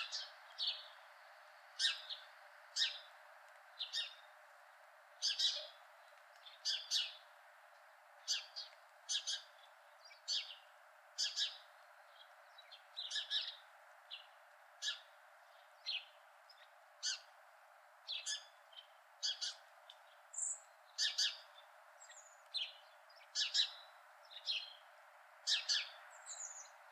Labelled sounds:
Eurasian Tree Sparrow (Passer montanus)